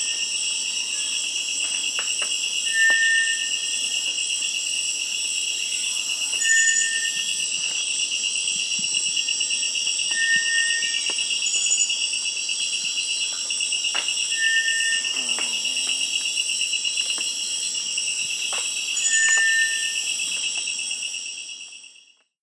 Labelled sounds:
Cinereous Tinamou (Crypturellus cinereus)
- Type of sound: song